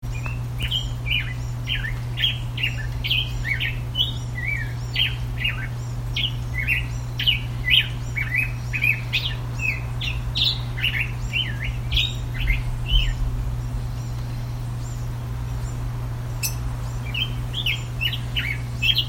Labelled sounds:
Black-headed Grosbeak (Pheucticus melanocephalus)
- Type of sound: song
- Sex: male
- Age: adult
- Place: Wedgwood, Seattle, King County, Washington, United States
- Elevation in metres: 100
- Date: 2020-05-17 07:47
- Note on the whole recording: This is the same bird as XC611084 and includes some of the "pik" calls. Recorded with Voice Record Pro on iPhone7, normalized to -3dB and converted to mp3. Beginning and end trimmed to remove noises by the recordist but otherwise no modifications